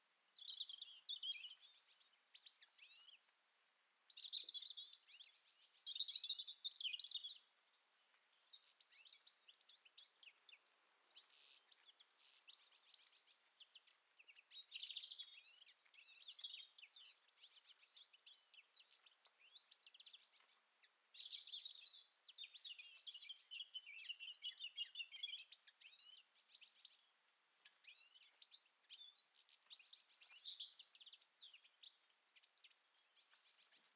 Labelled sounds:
European Goldfinch (Carduelis carduelis)
- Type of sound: call, song
- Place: Underhill Farm, Peak National Park, Staffordshire, England, United Kingdom
- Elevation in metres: 340
- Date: 2018-02-02 12:00